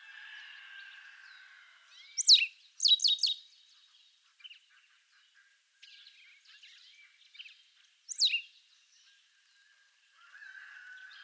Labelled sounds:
Rusty Sparrow (Aimophila rufescens)
- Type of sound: song